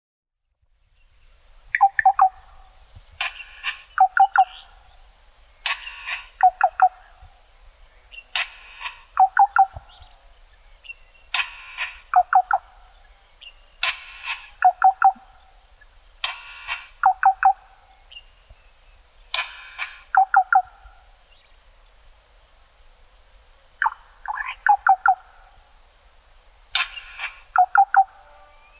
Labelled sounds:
Slate-colored Boubou (Laniarius funebris)
- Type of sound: duet, song
- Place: Ikoma, Mara, Tanzania
- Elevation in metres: 1500
- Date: 2011-11-15 14:29